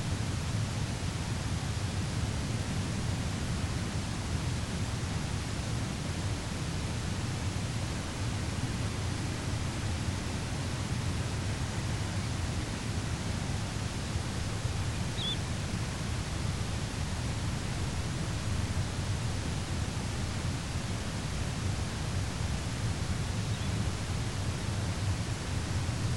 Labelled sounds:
Eurasian Whimbrel (Numenius phaeopus)
- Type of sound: nocturnal flight call